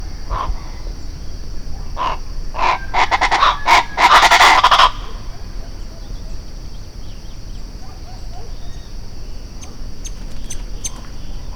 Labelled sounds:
Colombian Chachalaca (Ortalis columbiana)
- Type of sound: song
- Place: El Reodo, Girardota, Antioquia, Colombia
- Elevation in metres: 1600
- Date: 2016-02-10 08:30
- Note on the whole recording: No ha sido modificado. La grabación pertenece a una pareja que se encontraba vocalizando en la copa de pinos. Hacian parte de un grupo de aproximadamente seis individuos